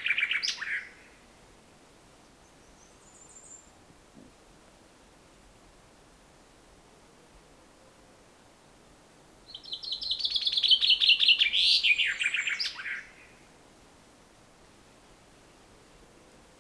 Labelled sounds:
Common Chaffinch (Fringilla coelebs)
- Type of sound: song